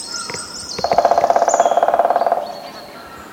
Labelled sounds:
Black Woodpecker (Dryocopus martius)
- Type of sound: call
- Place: Kalmthout, Antwerpen, Vlaanderen, Belgium
- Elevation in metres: 20
- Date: 2021-03-06 00:00